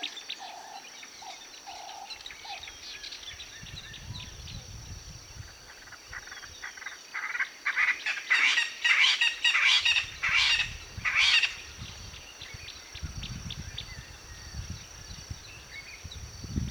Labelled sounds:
Scaly Spurfowl (Pternistis squamatus)
- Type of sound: call